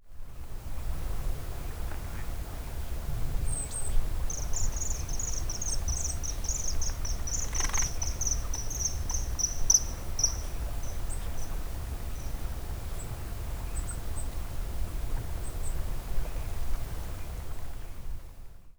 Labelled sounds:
Common Kingfisher (Alcedo atthis)
- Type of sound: alarm call, call, flight call
- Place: Gemeinde Hard (near Hard), Bregenz, Vorarlberg, Austria
- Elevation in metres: 400
- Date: 2022-12-06 12:30